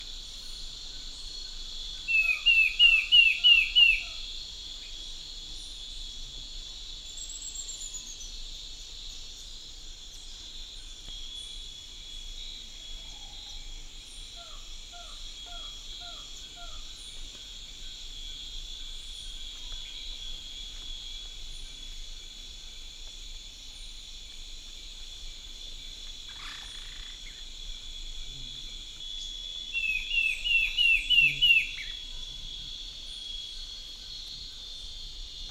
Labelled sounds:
Sooty Antbird (Percnostola fortis)
- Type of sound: song
- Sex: female
- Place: North of Los Indios, Federico Roman, Pando Department, Bolivia
- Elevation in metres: 150
- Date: 2021-08-29 08:35
- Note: female sings 6 notes, male average 9 notes. At 7 seconds the Madeira Stipplethroat We do not know whether the call, at 26 seconds, between the rattles was produced by the Sooty Antbird